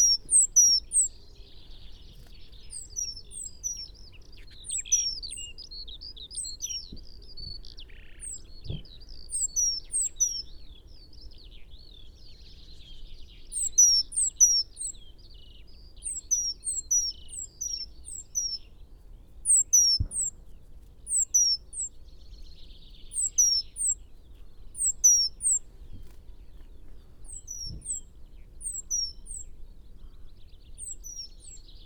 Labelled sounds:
Great Tit (Parus major)
- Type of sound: call